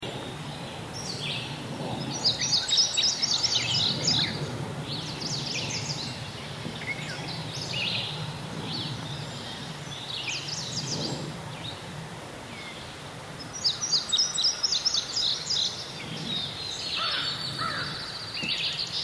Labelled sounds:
Indigo Bunting (Passerina cyanea)
- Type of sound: song
- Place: Harmony (near Panama), Chautauqua County, New York, United States
- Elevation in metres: 460
- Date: 2021-05-30 09:00
- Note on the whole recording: No filtering, normalizing nor noise reduction used. Background Species: Red-eyed Vireo, American Crow, Chestnut-sided Warbler, Field Sparrow, House Wren, Veery, Gray Catbird